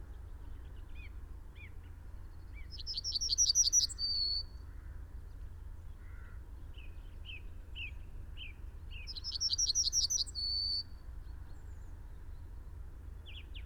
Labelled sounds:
Yellowhammer (Emberiza citrinella)
- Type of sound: song
- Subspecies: citrinella
- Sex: male
- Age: adult
- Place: Ryedale District, (near Helperthorpe), North Yorkshire, England, United Kingdom
- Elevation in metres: 80
- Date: 0202-02-14 07:42
- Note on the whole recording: Yellowhammer song ... parabolic ... not filtered ... background noise